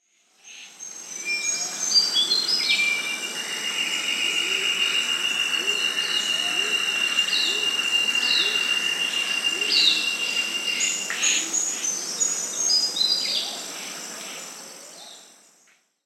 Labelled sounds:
Pied Monarch (Arses kaupi)
- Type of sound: song
- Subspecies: kaupi
- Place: Tully Falls National Park, Queensland, Australia
- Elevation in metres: 850
- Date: 2017-01-23 08:30